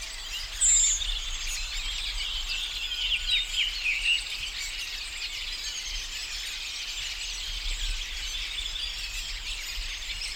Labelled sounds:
Redwing (Turdus iliacus)